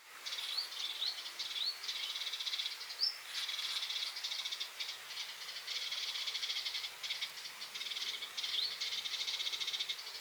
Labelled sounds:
Melodious Warbler (Hippolais polyglotta)
- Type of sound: alarm call
- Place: Gremaz, Thoiry, Ain, France
- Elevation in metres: 460
- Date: 2014-06-27 11:00
- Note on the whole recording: Pair alarming because of the presence of a Jay near their nest site or young